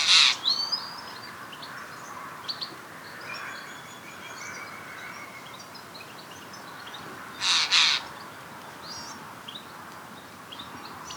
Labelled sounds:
Eurasian Jay (Garrulus glandarius)
- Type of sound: call